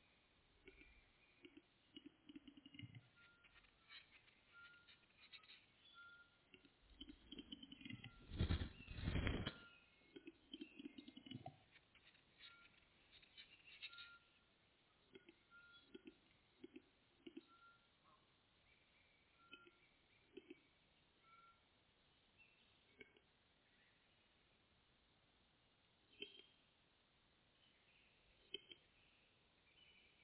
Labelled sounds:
Western Capercaillie (Tetrao urogallus)
- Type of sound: song